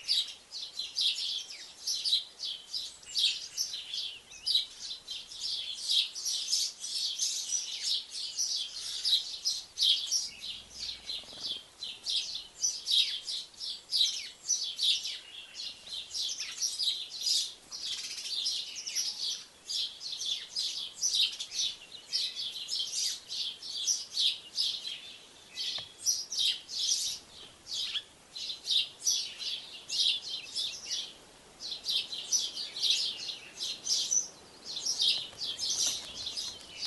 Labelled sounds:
House Sparrow (Passer domesticus)